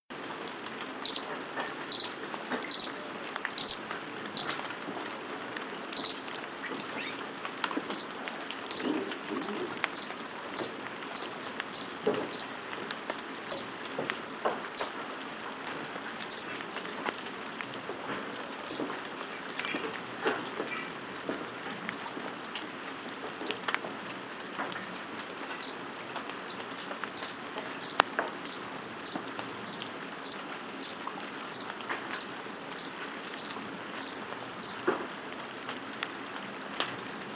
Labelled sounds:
Spotted Tody-Flycatcher (Todirostrum maculatum)
- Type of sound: song
- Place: Zancudococha, Orellana, Ecuador
- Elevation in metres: 200
- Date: 2014-05-02 06:30
- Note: Singing from trees at the edge of the lake, also edge of big forest. Usually associated with river islands but not here. Another birds was seen along the rio Aguarico in similar habitat next day